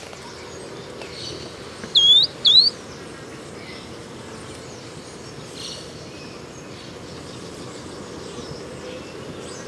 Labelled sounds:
Mishana Tyrannulet (Zimmerius villarejoi)
- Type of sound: song
- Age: adult
- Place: Waqanki Lodge, Peru
- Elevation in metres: 1000
- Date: 2022-11-13 09:30